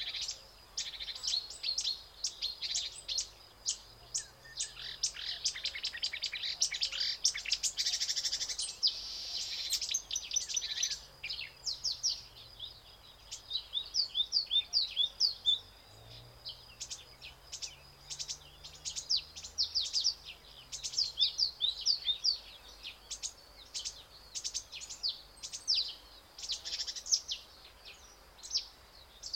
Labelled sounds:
Marsh Warbler (Acrocephalus palustris)
- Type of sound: song